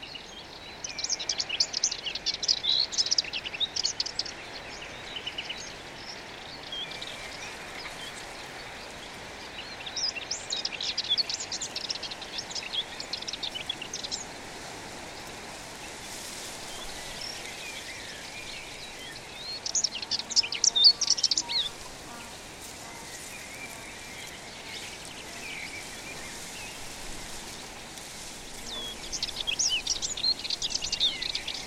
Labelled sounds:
Eastern Subalpine Warbler (Curruca cantillans)
- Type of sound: song